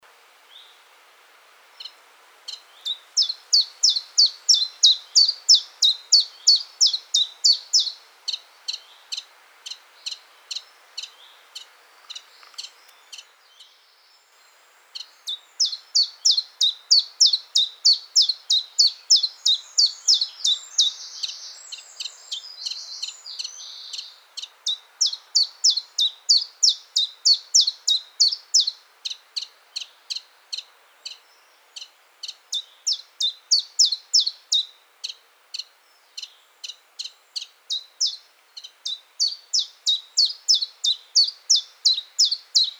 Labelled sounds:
Common Chiffchaff (Phylloscopus collybita)
- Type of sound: call, song
- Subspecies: collybita
- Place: Upper Lodge Wood, Stanmer Park, Brighton, United Kingdom
- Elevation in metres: 170
- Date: 2020-05-28 07:05